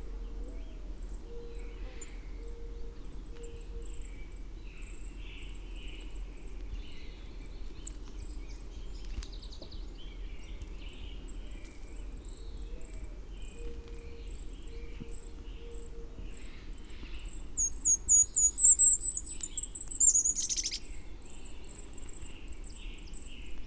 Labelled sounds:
Golden-crowned Kinglet (Regulus satrapa)
- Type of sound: song